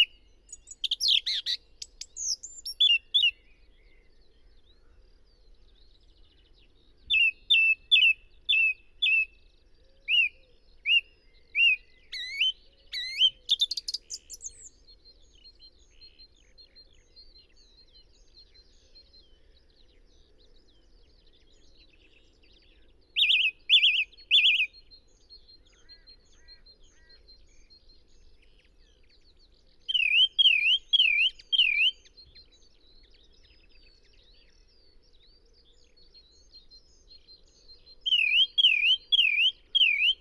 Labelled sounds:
Song Thrush (Turdus philomelos)
- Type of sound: song